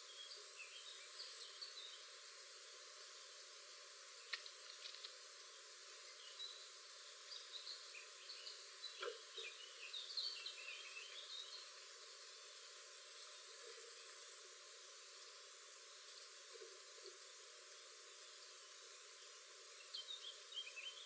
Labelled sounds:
Eurasian Blackcap (Sylvia atricapilla)
- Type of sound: song